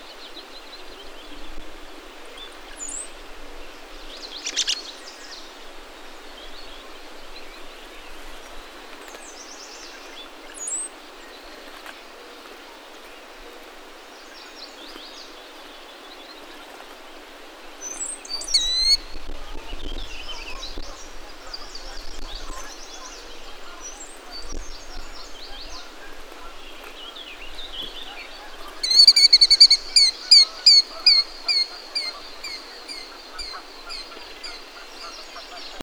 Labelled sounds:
Killdeer (Charadrius vociferus)
- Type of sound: call